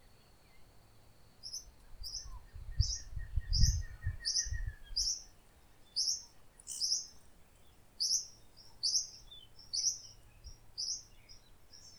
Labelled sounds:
Green-rumped Parrotlet (Forpus passerinus)
- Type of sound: song
- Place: Taratara, Venezuela
- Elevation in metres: 40
- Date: 2023-03-16 08:00